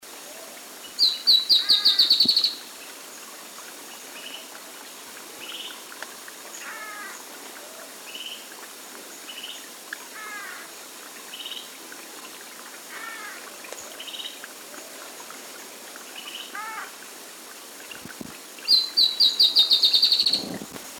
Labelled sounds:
Dusky-tailed Antbird (Drymophila malura)
- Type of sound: song
- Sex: male
- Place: Boraceia Biological Station, SP state, Brazil
- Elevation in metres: 950
- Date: 1996-09-30 09:00